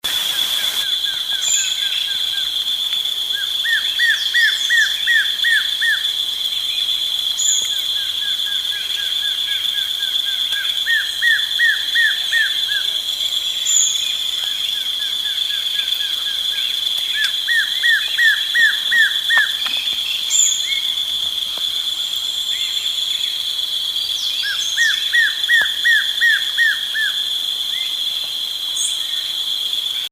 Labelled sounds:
White-bearded Antshrike (Biatas nigropectus)
- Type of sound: song
- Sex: male
- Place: Parque Provincial Cruce Caballero, San Pedro, Misiones, Argentina
- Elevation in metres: 650
- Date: 2016-12-05 06:30
- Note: Response to playback, typical song from bamboo stand about 20ft away, female nearby. Amplified and 96 hz high pass filter with Audacity